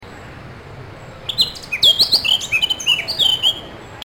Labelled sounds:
Eurasian Blackcap (Sylvia atricapilla)
- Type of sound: call
- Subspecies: atricapilla
- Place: Amsterdam, Amsterdam, Noord-Holland, Netherlands
- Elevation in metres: 0
- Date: 2018-05-26 09:00
- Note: A bird calling from undergrowth next to a path